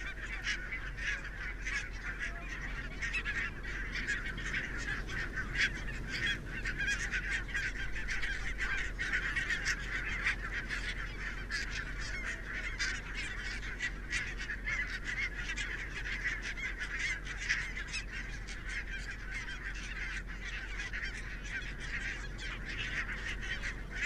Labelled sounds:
Barnacle Goose (Branta leucopsis)